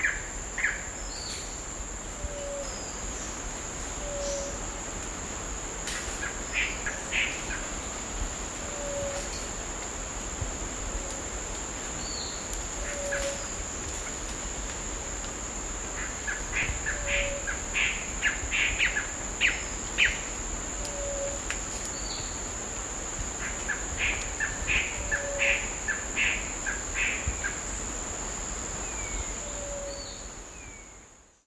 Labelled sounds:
Grey Antbird (Cercomacra cinerascens)